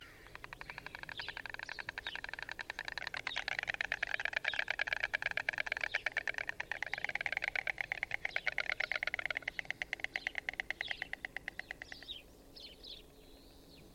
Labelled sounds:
White Stork (Ciconia ciconia)
- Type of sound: song
- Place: Área Metropolitana de Sevilla (near La Puebla del Río), Sevilla, Andalucía, Spain
- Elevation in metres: 10
- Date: 2015-02-20 10:00
- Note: Adults on nests (2), bill-clattering stimulated by a white stork flying over des occupied nets